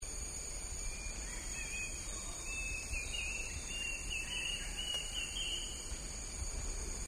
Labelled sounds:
Brush Cuckoo (Cacomantis variolosus)
- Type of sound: song
- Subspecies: oreophilus
- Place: hunting camp at Elevala River, Kiunga, Western Province, Papua New Guinea
- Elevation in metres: 40
- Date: 1996-08-05
- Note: Reference: NG2: 19:50-19:59